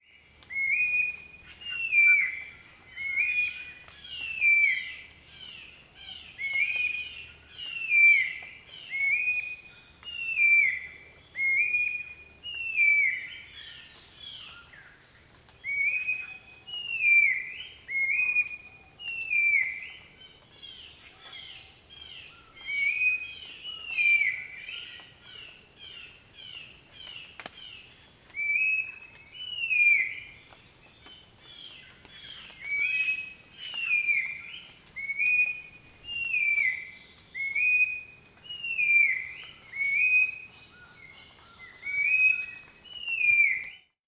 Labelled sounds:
Falcated Wren-Babbler (Ptilocichla falcata)
- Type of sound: song
- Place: Puerto Princesa Subterranean River NP, Palawan, Philippines
- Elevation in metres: 60
- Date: 2016-04-02 06:34
- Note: A few more common species at the background